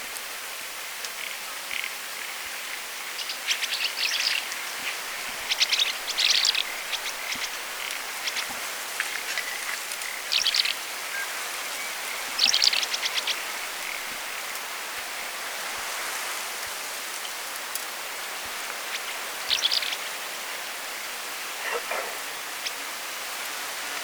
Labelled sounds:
Tree Martin (Petrochelidon nigricans)